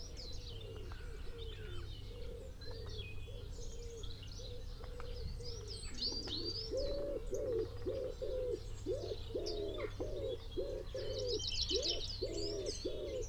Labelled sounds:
Common Chaffinch (Fringilla coelebs)
- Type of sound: song